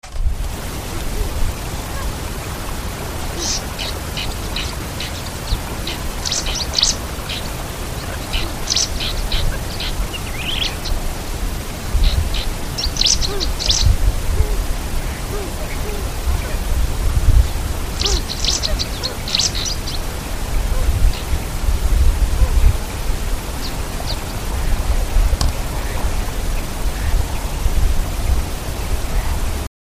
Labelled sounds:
Levaillant's Cisticola (Cisticola tinniens)
- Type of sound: call
- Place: Langvlei, Wilderness, S Cape, South Africa
- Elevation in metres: 1
- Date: 2011-05-20